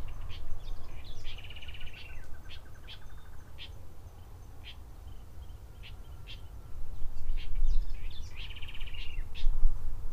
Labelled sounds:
House Wren (Troglodytes aedon)